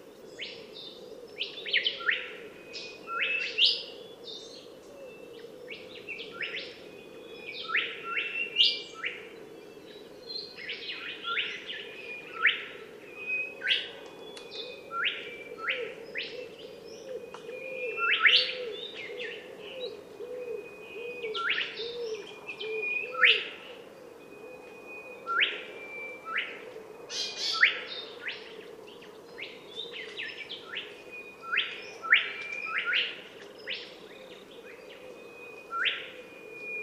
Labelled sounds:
Melanesian Whistler (Pachycephala chlorura)
- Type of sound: song